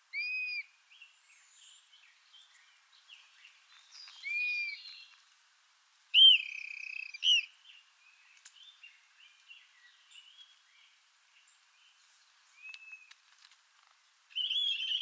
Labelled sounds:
Dusky-capped Flycatcher (Myiarchus tuberculifer)